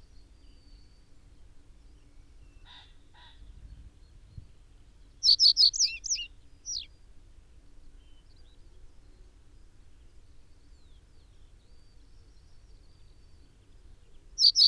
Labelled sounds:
Common Reed Bunting (Emberiza schoeniclus)
- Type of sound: song